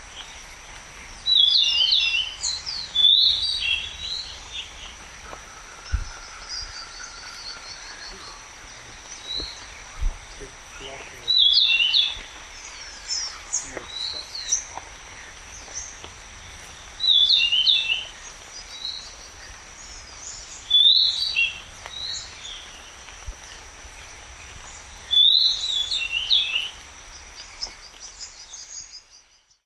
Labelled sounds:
Puff-backed Bulbul (Euptilotus eutilotus)
- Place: Johor, Panti Forest Reserve, Bunker Trail, Malaysia
- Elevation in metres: 50
- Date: 2012-02-19